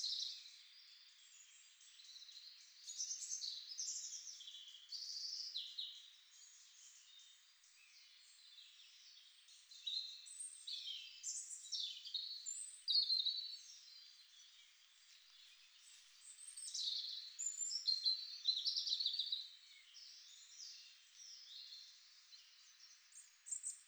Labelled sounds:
European Robin (Erithacus rubecula)